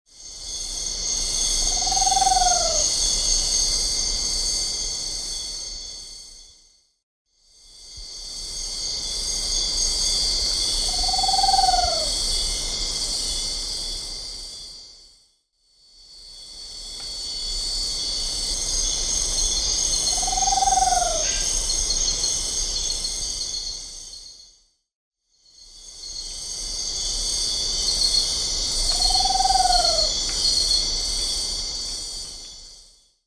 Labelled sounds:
Choco Screech Owl (Megascops centralis)
- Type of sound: song
- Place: Esmeraldas: Playa de Oro, foothill zone ca. 7 km E of village, Río Santiago, Ecuador
- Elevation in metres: 200
- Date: 1999-10-22